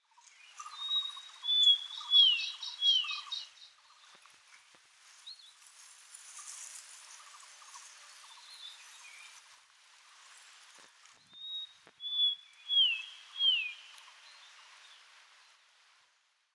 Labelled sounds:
Black-winged Cuckooshrike (Lalage melaschistos)
- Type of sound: song
- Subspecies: avensis
- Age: adult
- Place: Muang Nan Highlands - Forest NW, Luang Prabang, Laos
- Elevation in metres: 1400
- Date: 2023-04-16 08:30